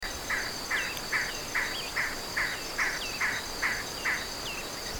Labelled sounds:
Giant Snipe (Gallinago undulata)
- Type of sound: song
- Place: El Pauji, Venezuela
- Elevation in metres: 900
- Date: 2010-12-06
- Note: early morning at dawn ; song from ground : female call ?